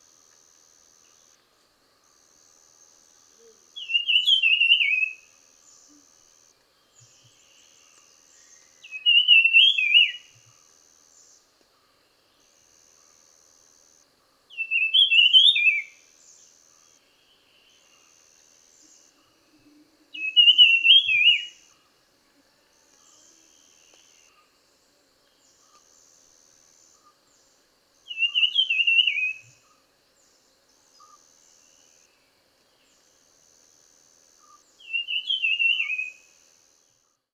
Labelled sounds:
Brown-cheeked Fulvetta (Alcippe poioicephala)
- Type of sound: call